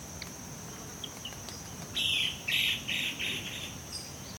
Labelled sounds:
Narrow-billed Woodcreeper (Lepidocolaptes angustirostris)
- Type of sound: song
- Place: Victoria, Entre Ríos, Argentina
- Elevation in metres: 10
- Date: 2017-12-07 09:30